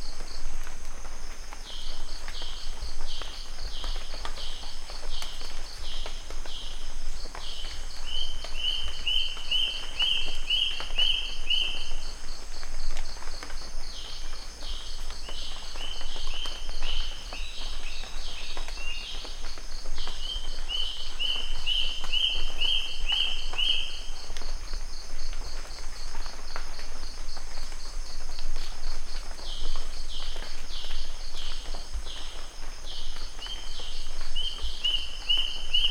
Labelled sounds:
Rusty-breasted Cuckoo (Cacomantis sepulcralis)
- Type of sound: song